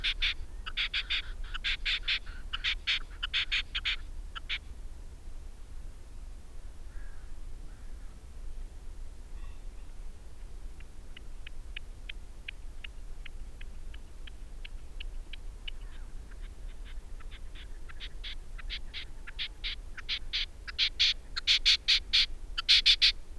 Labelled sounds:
Red-legged Partridge (Alectoris rufa)
- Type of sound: call, song
- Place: Ryedale District (near Helperthorpe), North Yorkshire, England, United Kingdom
- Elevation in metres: 80
- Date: 2013-04-25 21:03
- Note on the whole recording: Red-legged partridge call ... not filtered ... parabolic